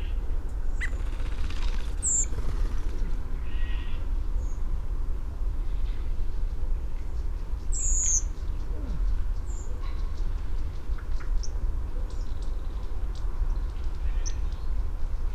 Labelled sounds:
Redwing (Turdus iliacus)